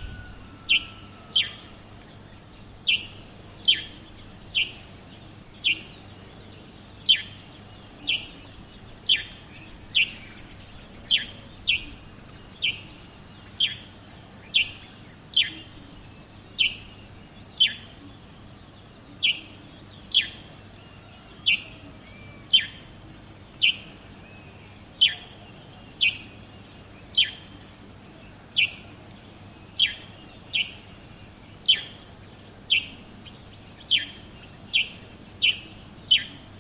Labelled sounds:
Northern Grey-headed Sparrow (Passer griseus)
- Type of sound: song